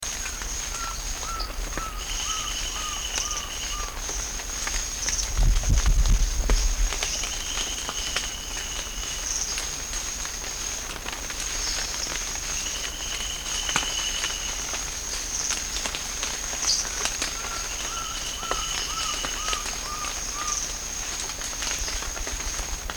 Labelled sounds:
Black-throated Trogon (Trogon rufus)
- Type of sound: song
- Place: Bahia; Una, Ecoparque, Brazil
- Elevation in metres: 50
- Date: 2004-03-10
- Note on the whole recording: Previously published on AVoCet as AV10272. Certainty: 100%. ID determined by: seen. GPS: estimate from Google Earth